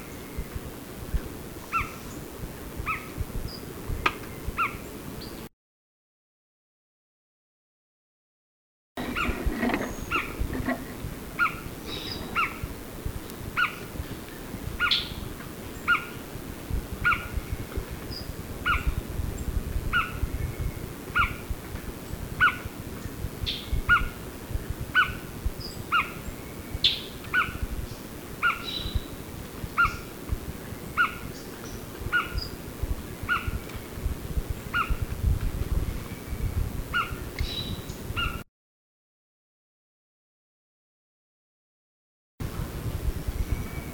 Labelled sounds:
Plain Antvireo (Dysithamnus mentalis)
- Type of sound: contact note